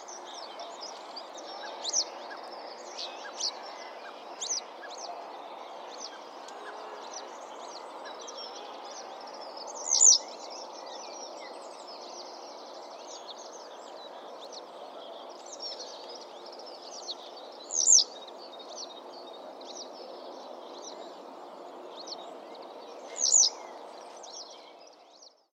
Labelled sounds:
Western Yellow Wagtail (Motacilla flava)
- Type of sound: call